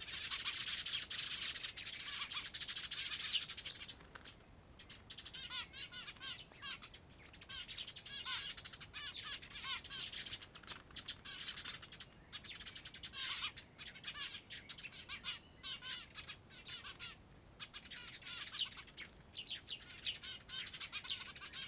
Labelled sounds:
Eurasian Tree Sparrow (Passer montanus)